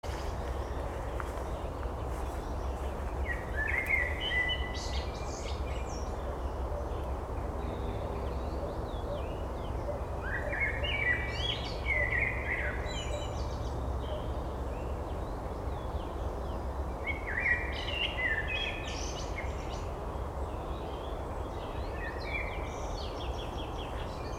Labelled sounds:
Common Blackbird (Turdus merula)
- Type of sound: song
- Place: Cheboksary, Gorod Cheboksary, Chuvashia, Russian Federation
- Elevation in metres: 180
- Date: 2020-04-23 17:30